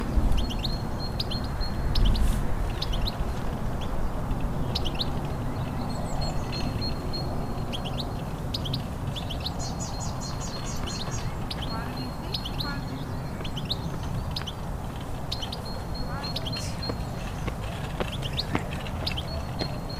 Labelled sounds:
European Goldfinch (Carduelis carduelis)
- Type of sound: call
- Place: Roosendaal, Roosendaal, Noord-Brabant, Netherlands
- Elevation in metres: 0
- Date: 2021-04-12 19:46